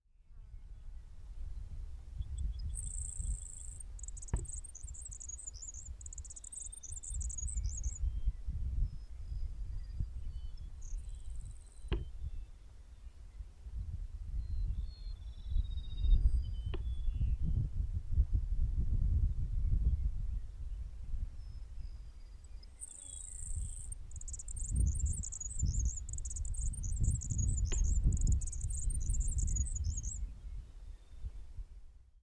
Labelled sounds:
Grasshopper Sparrow (Ammodramus savannarum)
- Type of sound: song
- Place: Pritchett, Las Animas County, Colorado, United States
- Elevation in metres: 1700
- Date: 2016-06-10 10:34
- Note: Short grass prairie near the Comanche National Grasslands. Bird singing from near the ground. This recording includes the alternate song